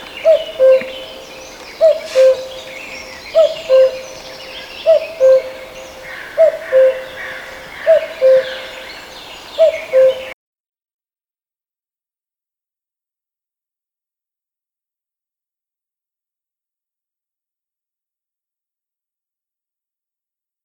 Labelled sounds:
Common Cuckoo (Cuculus canorus)
- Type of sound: song
- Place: Sergievka, Russian Federation
- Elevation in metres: 100
- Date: 2008-05-28 10:40